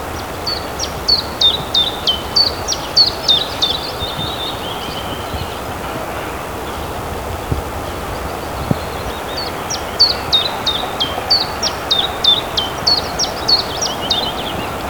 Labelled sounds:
Common Chiffchaff (Phylloscopus collybita)
- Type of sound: song
- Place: Bor, Borskiy Rayon, Nizhegorodskaya oblast', Russian Federation
- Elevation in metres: 70
- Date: 2020-05-05 10:26